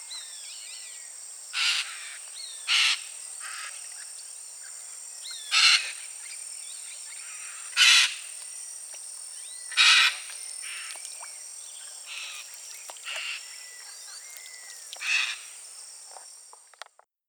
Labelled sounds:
Chestnut-fronted Macaw (Ara severus)
- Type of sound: flight call
- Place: Sani Lodge, Sucumbíos, Ecuador
- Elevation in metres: 240
- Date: 2019-05-18 06:30